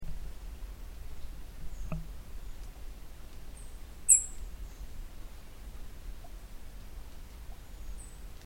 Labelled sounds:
Thick-billed Saltator (Saltator maxillosus)
- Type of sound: call
- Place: Gleba maior Reserva Biológica Estadual do Sassafrás, Doutor Pedrinho, Santa Catarina, Brazil
- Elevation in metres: 920
- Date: 2008-07-23